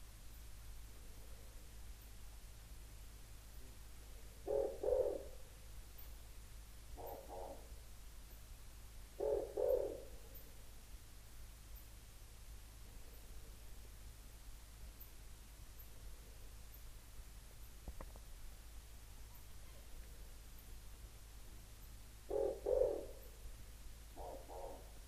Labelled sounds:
Chaco Owl (Strix chacoensis)
- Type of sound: song
- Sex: female, male
- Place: Parque Nacional Teniente Enciso, Boqueron, Paraguay
- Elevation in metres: 255
- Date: 2012-06-01 01:40
- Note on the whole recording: Distance to mic. 12m (nearest individual, probably male). Natural songs of both members of pair, with presumed female (deeper song) getting progressively closer during course of cut. Both sexes start with "short songs", then near end of cut sing "long songs"